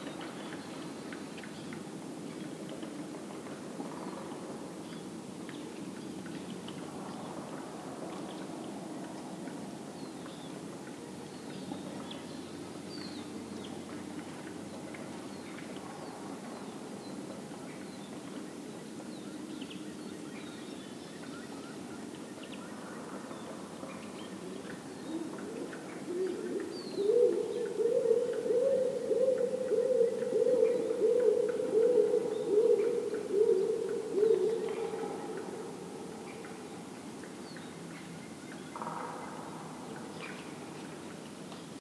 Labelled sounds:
Stock Dove (Columba oenas)
- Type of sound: song